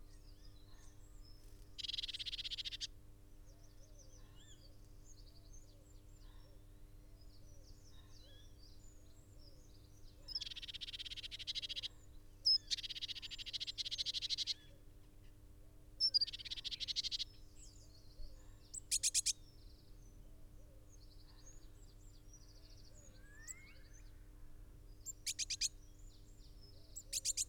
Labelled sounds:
Eurasian Blue Tit (Cyanistes caeruleus)
- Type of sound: call